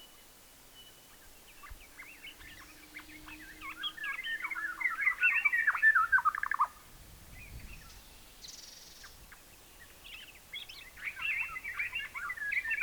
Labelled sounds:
Rockrunner (Achaetops pycnopygius)
- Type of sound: song